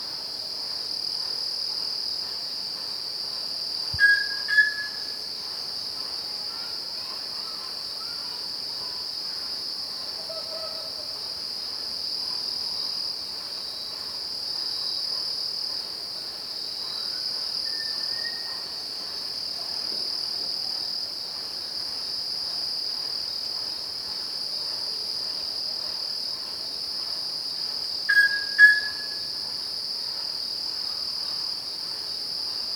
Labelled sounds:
Rufous-breasted Antthrush (Formicarius rufipectus)
- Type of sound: song
- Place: Plataforma, San Martin, Peru
- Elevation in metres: 1600
- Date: 2014-06-26 09:30